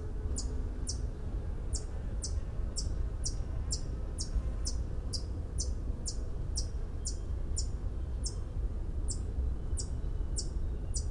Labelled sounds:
White-eared Hummingbird (Basilinna leucotis)
- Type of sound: song